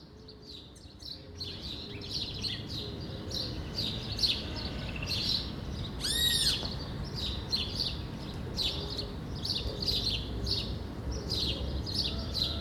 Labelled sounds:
House Sparrow (Passer domesticus)
- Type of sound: call, song
- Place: Rosario, Santa Fe, Argentina
- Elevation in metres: 30
- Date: 2021-08-08 08:00
- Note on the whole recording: Zona urbana Rosario, Zona Oeste. Los arboles de la zona son totalmente exoticos de la region, entre ellos: Jacaranda mimosifolia, Fraxinus spp, Platanus hispanica, Ligustrum lucidum